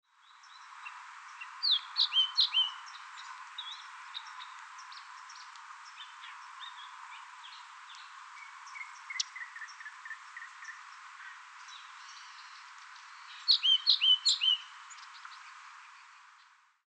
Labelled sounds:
Olive Warbler (Peucedramus taeniatus)
- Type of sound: song
- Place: Ciudad Serdán, Mexico
- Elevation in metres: 2600
- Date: 2016-02-29 13:10